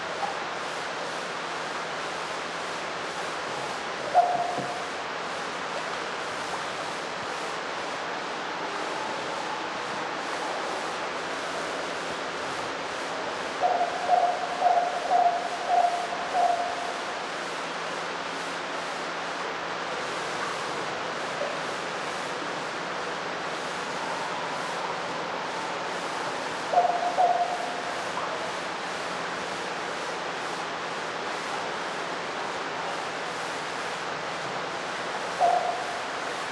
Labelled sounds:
Sungrebe (Heliornis fulica)
- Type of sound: song